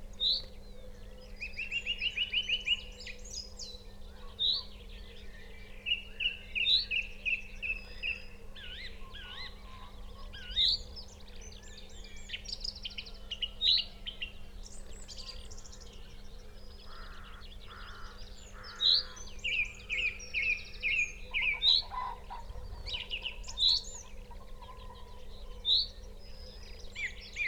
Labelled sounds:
Song Thrush (Turdus philomelos)
- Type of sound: song